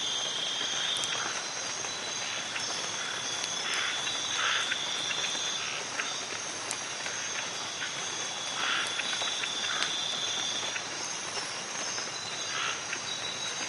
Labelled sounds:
Tawny-bellied Screech Owl (Megascops watsonii)
- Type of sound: song